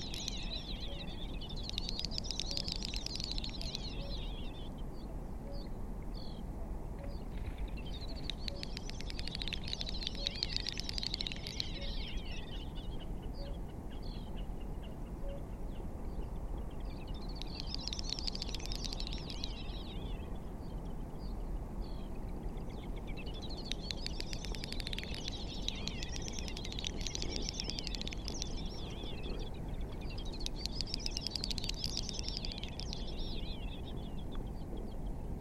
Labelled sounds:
Great Snipe (Gallinago media)